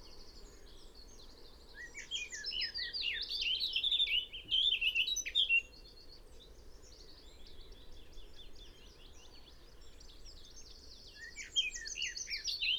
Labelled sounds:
Willow Warbler (Phylloscopus trochilus)
- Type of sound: song